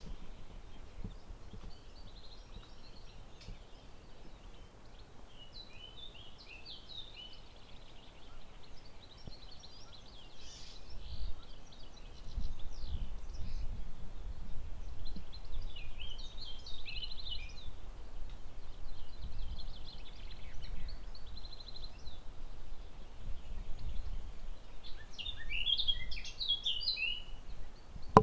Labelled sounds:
European Goldfinch (Carduelis carduelis)
- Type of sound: song
- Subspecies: parva
- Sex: male
- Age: adult
- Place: Fojo, Corvo, Açores, Portugal
- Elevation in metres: 240
- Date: 2023-05-25 10:08